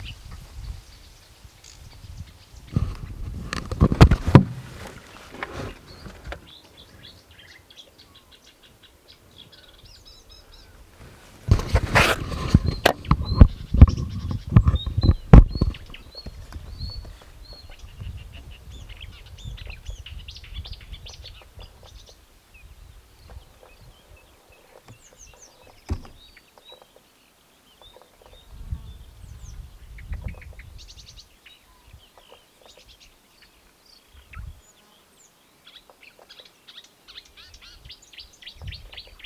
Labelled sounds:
Marsh Warbler (Acrocephalus palustris)
- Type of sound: song